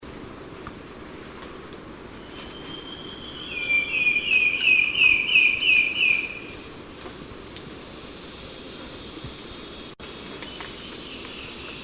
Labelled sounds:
Sooty Antbird (Percnostola fortis)
- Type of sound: song
- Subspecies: fortis
- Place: Sucumbíos: 'La Selva Jungle Lodge', n bank Río Napo, Ecuador
- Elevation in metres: 230
- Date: 1992-09-09